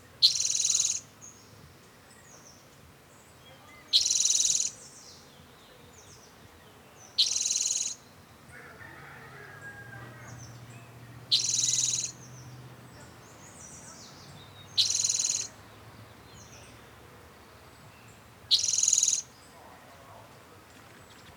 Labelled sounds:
Spotted Towhee (Pipilo maculatus)